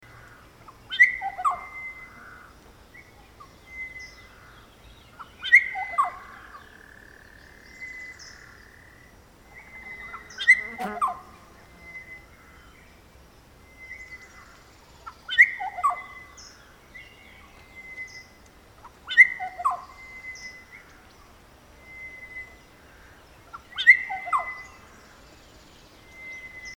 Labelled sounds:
Black-headed Oriole (Oriolus larvatus)
- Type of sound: song
- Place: Dzalanyama Forest Reserve, Lilongwe, Central Region, Malawi
- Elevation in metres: 1200
- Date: 2023-09-24